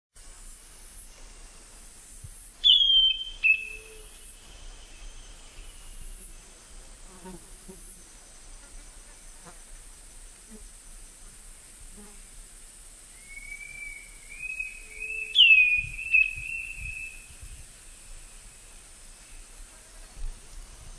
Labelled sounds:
Greenish Schiffornis (Schiffornis virescens)
- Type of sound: song
- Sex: female, male
- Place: Sendero Timbó, Iguazu National Park, Misiones, -25.44, -54.26, Argentina
- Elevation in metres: 220
- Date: 1999-11-03 10:00
- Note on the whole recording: Songs or calls of a single bird of unknown sex, perched in small trees. Intervals between songs shortened. The Brazilian name of this species (flautim, little flute) is quite descriptive